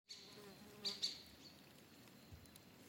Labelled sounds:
Middle Spotted Woodpecker (Dendrocoptes medius)
- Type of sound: flight call
- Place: Sila National Park, Province of Cosenza, Calabria, Italy
- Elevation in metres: 1600
- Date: 2024-03-30 11:58